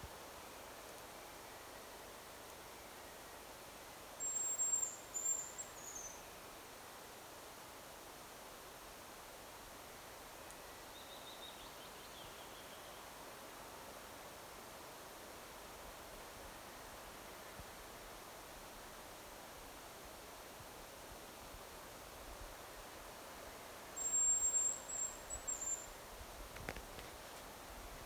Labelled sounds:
Hazel Grouse (Tetrastes bonasia)
- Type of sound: song